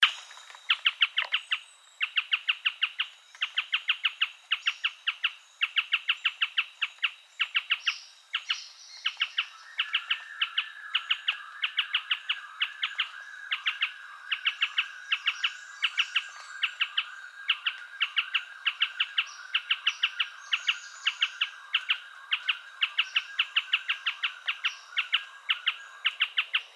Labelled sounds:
White-crowned Tapaculo (Scytalopus atratus)
- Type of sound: song
- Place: Affluentes, Peru
- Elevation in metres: 1500
- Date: 2015-06-21 08:30